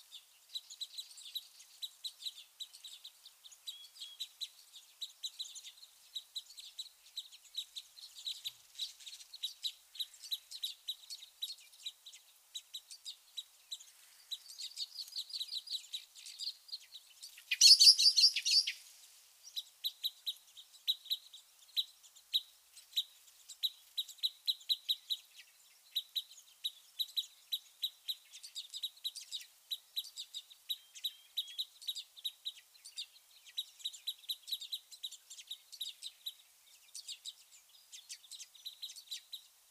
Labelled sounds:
Red Crossbill (Loxia curvirostra)